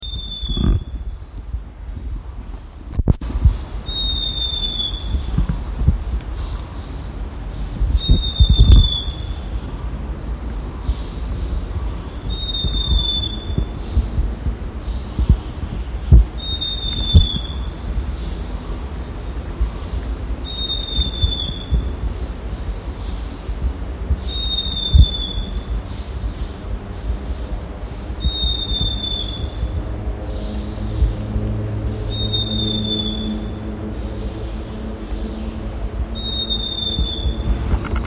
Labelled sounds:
Eyebrowed Wren-Babbler (Napothera epilepidota)
- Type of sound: song
- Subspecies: davisoni
- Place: Tambon Ban Luang, Amphoe Chom Thong, Chang Wat Chiang Mai, Thailand
- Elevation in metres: 2600
- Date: 1994-12-28 10:00